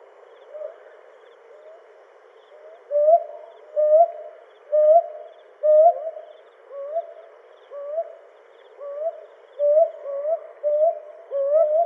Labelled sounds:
Hume's Hawk-Owl (Ninox obscura)